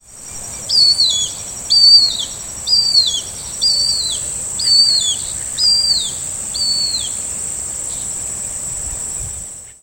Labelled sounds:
Long-winged Harrier (Circus buffoni)
- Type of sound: call
- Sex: male
- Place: Laguna del Diario, Maldonado, Uruguay
- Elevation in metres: 10
- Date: 2013-02-15 09:00
- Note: Bird flying over vegetation of lagoon, and hunting